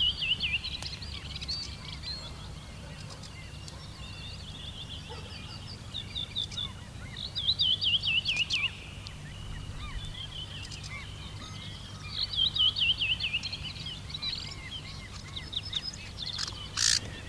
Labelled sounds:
Redwing (Turdus iliacus)
- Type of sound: song